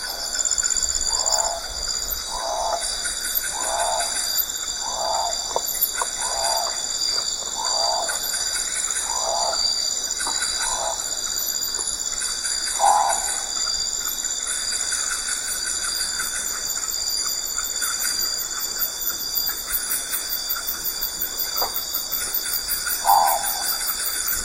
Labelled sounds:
Moluccan Scops Owl (Otus magicus)
- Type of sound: call
- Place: Buli Road, East Halmahera, North Maluku, Indonesia
- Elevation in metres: 550
- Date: 2014-09-19 20:00